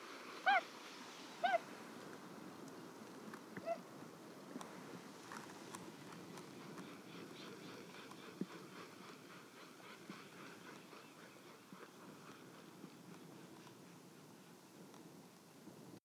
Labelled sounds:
Tundra Swan (Cygnus columbianus)
- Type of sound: call
- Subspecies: bewickii
- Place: Allaikhovsky District, Sakha Republic, Russian Federation
- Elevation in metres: 10
- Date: 2017-07-08 16:00
- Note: High pass filter (400Hz, 6dB)